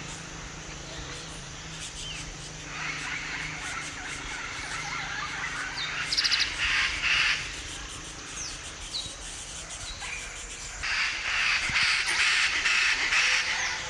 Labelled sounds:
Chestnut-fronted Macaw (Ara severus)
- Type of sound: call